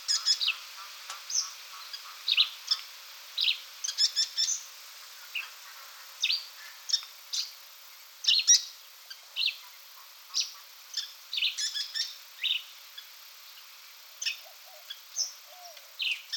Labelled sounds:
Yellow-green Vireo (Vireo flavoviridis)
- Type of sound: song